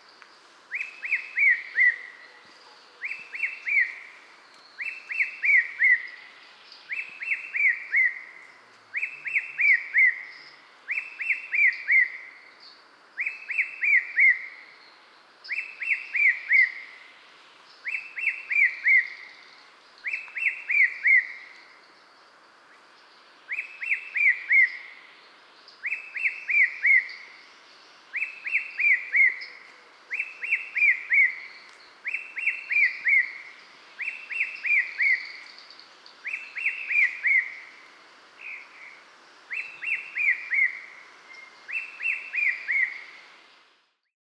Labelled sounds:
Barred Long-tailed Cuckoo (Cercococcyx montanus)